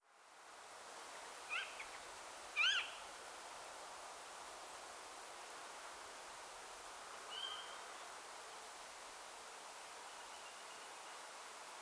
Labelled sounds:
Western Marsh Harrier (Circus aeruginosus)
- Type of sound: call, flight call
- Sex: female
- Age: adult
- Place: Astorga (near Villadangos del Páramo), León, Castile and León, Spain
- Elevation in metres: 900
- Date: 2023-02-17 12:15
- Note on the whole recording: Two females calling (one perched on the reed area) and one male doing exhibition flights